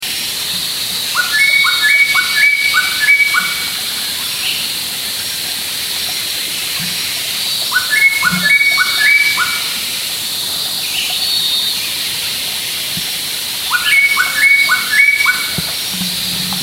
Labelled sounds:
Greater Racket-tailed Drongo (Dicrurus paradiseus)
- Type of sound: song
- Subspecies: brachyphorus
- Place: Kubah National Park, nr Park HQ, Sarawak, Malaysia
- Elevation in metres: 180
- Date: 2015-05-14 13:30